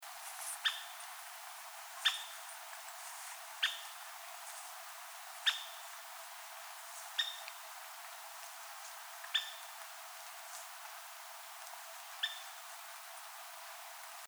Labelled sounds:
Great Spotted Woodpecker (Dendrocopos major)
- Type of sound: call
- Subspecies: cabanisi
- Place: Dongzhai - Linsghan Temple Road, China
- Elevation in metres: 300
- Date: 2012-06-01 11:30